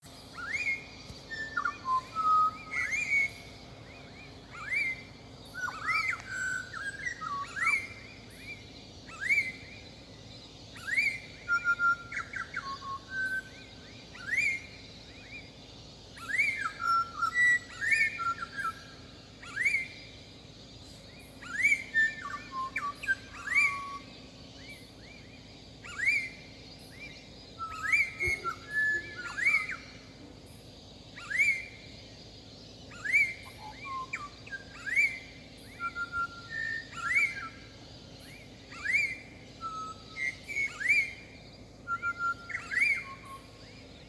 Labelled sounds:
Blue-faced Honeyeater (Entomyzon cyanotis)
- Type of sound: dawn song
- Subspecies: albipennis
- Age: adult
- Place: Katherine, Katherine Municipality, Northern Territory, Australia
- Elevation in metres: 110
- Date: 2022-09-11 05:53
- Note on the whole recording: pre-dawn song